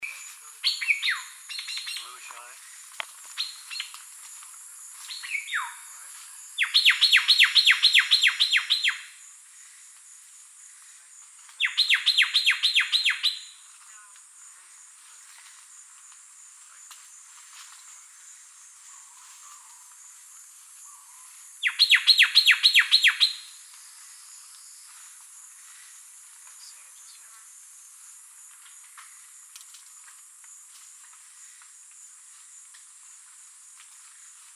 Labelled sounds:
Ecuadorian Cacique (Cacicus sclateri)
- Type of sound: song
- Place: Providencia Trail, Parque Nacional Yasuni, Orellana, Ecuador
- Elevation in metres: 250
- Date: 2009-02-25 11:45
- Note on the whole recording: Response to playback from a pair 5-10m up at edge of open, swampy forest. Observed pecking vine, occasionally wagging tail